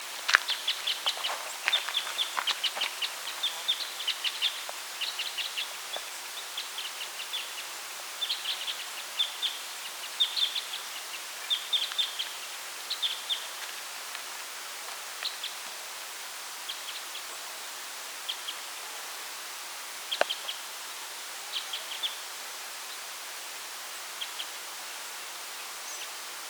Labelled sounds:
Cassia Crossbill (Loxia sinesciuris)
- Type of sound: call
- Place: Porcupine SpringsCassia County, Idaho, United States
- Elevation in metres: 2100
- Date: 2017-08-27 8:00
- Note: Mixed flock of type 2 RECR (louder, higher pitched calls) and Cassia (previously type 9) Crossbills (softer calls). Birds flew into lodgepole pine stand near spring, with some birds eventually heading down to water. High pass filter (1000hz, 12dB rolloff). Amplified (32.3db)